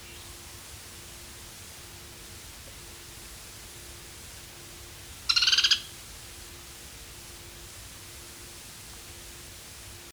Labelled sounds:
Blackish-headed Spinetail (Synallaxis tithys)
- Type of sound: song